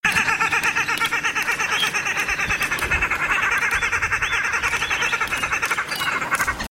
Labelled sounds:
Green Wood Hoopoe (Phoeniculus purpureus)
- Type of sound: call
- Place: Kruger Park (near Kruger National Park), Mopani, Limpopo, South Africa
- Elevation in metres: 280
- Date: 2015-12-17 05:30
- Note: Several birds seen calling from a tree while foraging for food in the early morning